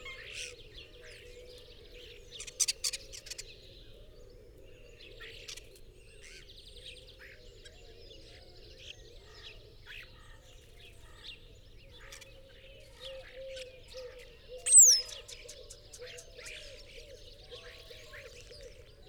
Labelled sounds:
Common Starling (Sturnus vulgaris)
- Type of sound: call
- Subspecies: vulgaris
- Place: Ryedale District (near Helperthorpe), North Yorkshire, England, United Kingdom
- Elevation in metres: 80
- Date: 2020-03-26 05:49